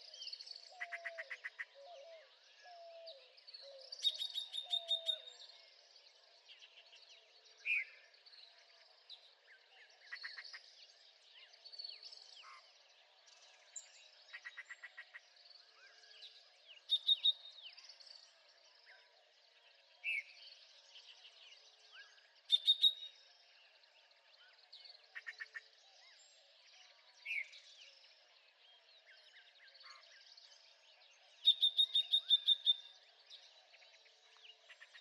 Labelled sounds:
Yellow-breasted Chat (Icteria virens)
- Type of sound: song